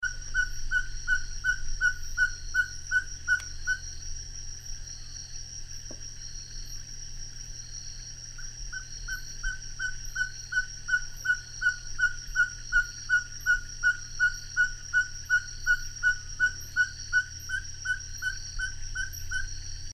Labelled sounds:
Ferruginous Pygmy Owl (Glaucidium brasilianum)
- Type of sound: song
- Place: Rod. Transpantaneira Mato Grosso state, Brazil
- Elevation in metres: 0
- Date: 2008-06-04 02:40